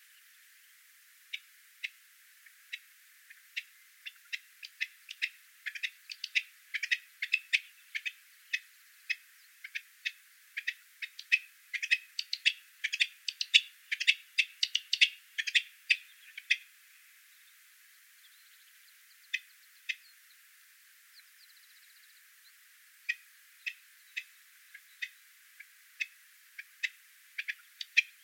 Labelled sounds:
Rock Partridge (Alectoris graeca)
- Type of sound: song